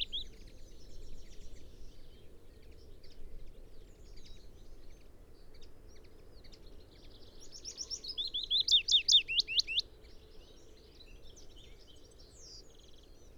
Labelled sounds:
Willow Warbler (Phylloscopus trochilus)
- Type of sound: song